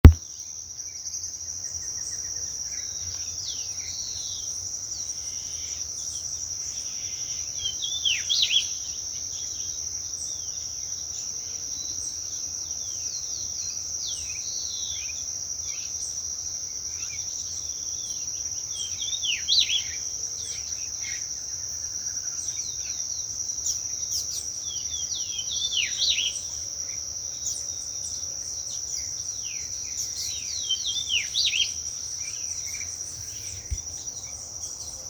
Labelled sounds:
Speckle-breasted Wren (Pheugopedius sclateri)
- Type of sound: song
- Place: Finca El Placer, El Rosario, Caldas, Colombia
- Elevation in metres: 1300
- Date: 2021-07-03 07:30
- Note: Bird singing from lone Cordia alliadora tree in coffee plantation, close to dense riparian vegetation